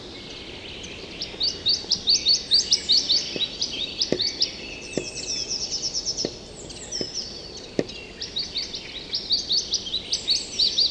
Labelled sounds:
Common Chiffchaff (Phylloscopus collybita)
- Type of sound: aberrant, song
- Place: Trögden, Uppsala län, Sweden
- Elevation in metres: 10
- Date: 2021-06-07 06:51
- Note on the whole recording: Mixed singer. Flew between a pine tree plantation and a clearcut covered by young birches. As it did, it seemed to primarily sing Phylloscopus collybita song in the pine tree plantation, while primarily singing Phylloscopus trochilus song in the birches